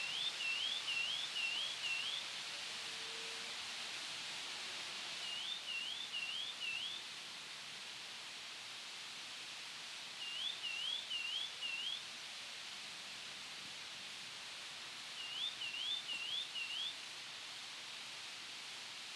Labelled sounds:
Masked Gnatcatcher (Polioptila dumicola)
- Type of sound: song